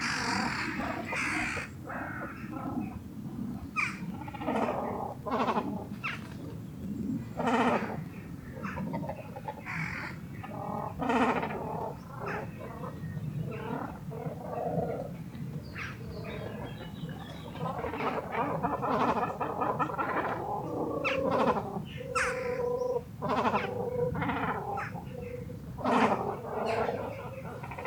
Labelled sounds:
Great Cormorant (Phalacrocorax carbo)